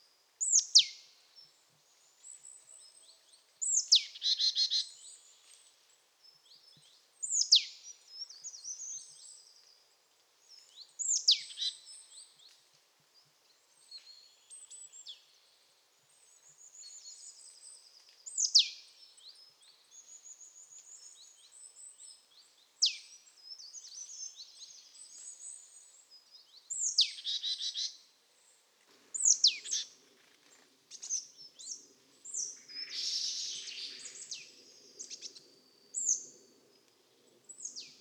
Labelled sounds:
Marsh Tit (Poecile palustris)